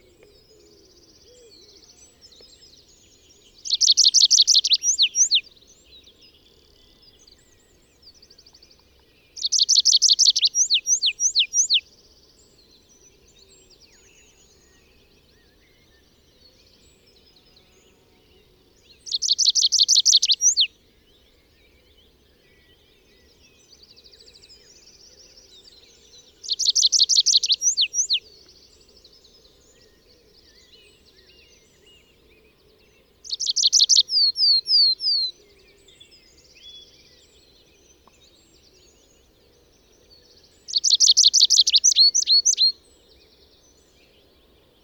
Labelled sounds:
Tree Pipit (Anthus trivialis)
- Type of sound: song